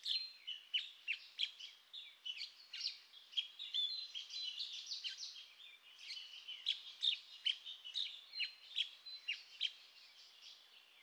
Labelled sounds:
Black Bulbul (Hypsipetes leucocephalus)